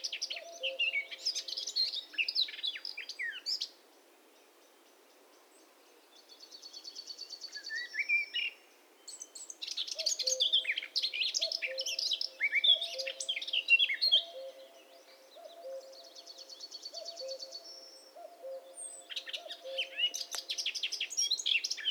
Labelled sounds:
Eurasian Blackcap (Sylvia atricapilla)
- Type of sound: song